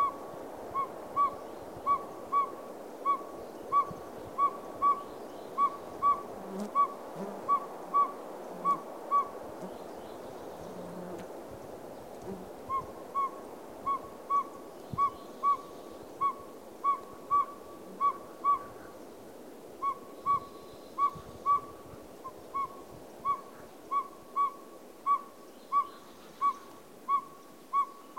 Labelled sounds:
Mountain Pygmy Owl (Glaucidium gnoma)
- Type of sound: song